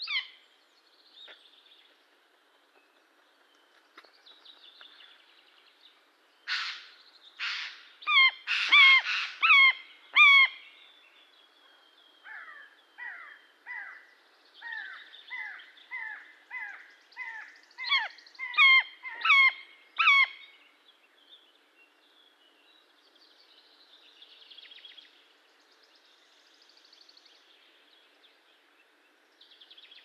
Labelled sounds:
Common Buzzard (Buteo buteo)
- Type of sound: call